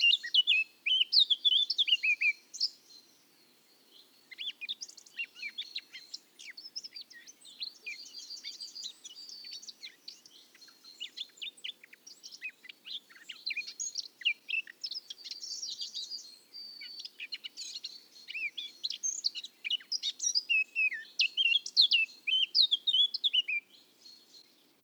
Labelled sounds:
Eurasian Blackcap (Sylvia atricapilla)
- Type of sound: song